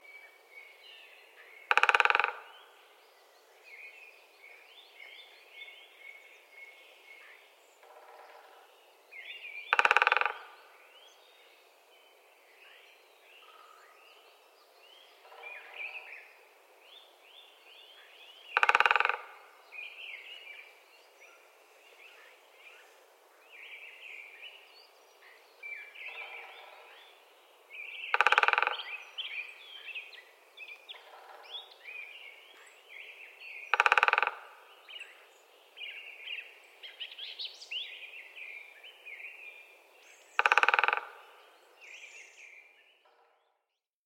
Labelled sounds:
Great Spotted Woodpecker (Dendrocopos major)
- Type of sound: drumming
- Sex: female
- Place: Corcelles-Cormondrèche, Boudry, Canton of Neuchâtel, Switzerland
- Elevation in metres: 700
- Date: 2016-03-10 10:00